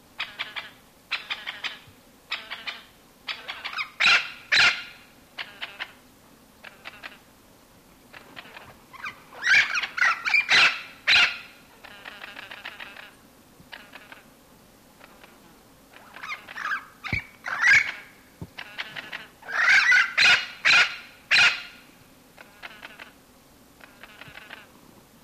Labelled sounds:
Tucuman Amazon (Amazona tucumana)